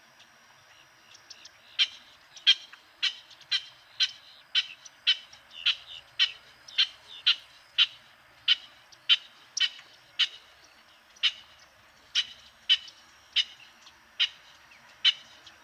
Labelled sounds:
King Rail (Rallus elegans)
- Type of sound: call